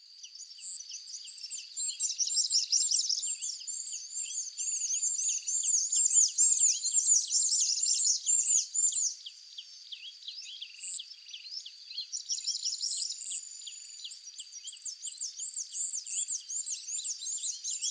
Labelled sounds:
Indochinese Bush Lark (Mirafra erythrocephala)
- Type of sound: song
- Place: Khok Saath, Vientiane Prefecture, Laos
- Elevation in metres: 170
- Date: 2020-05-22 07:30